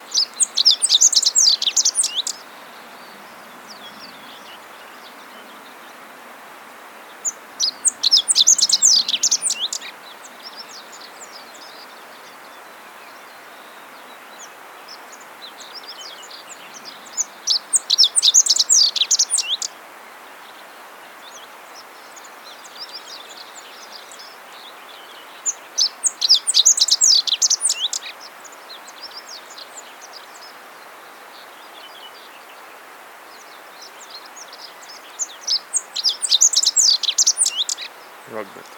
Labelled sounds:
Rock Bunting (Emberiza cia)
- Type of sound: song
- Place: Apnia, Samtskhe-Javakheti, Georgia
- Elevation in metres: 1400
- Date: 2023-05-18 08:00